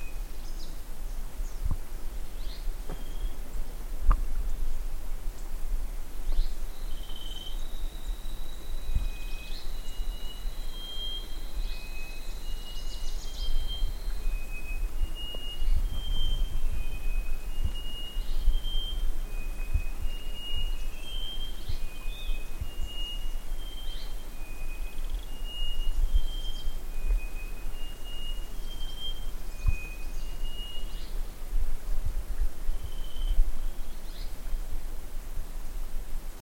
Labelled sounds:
Chestnut-breasted Wren (Cyphorhinus thoracicus)
- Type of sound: song